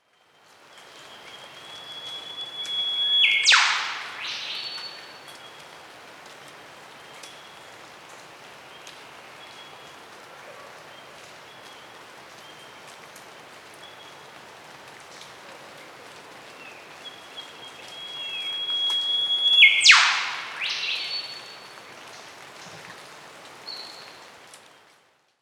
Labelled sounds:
Eastern Whipbird (Psophodes olivaceus)
- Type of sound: song
- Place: Werrikimbe National Park, Australia
- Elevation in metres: 1100
- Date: 2016-07-18 07:30